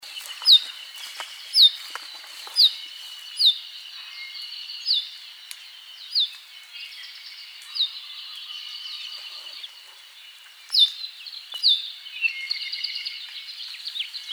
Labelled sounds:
Apapane (Himatione sanguinea)
- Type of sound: call
- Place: Kilauea Lodge, Volcano NP, Hawai'i (Big Island), HA, United States
- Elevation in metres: 1100
- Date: 2014-04-11 06:30
- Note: Natural calls from a flyby over disturbed montane wet forest around Volcano village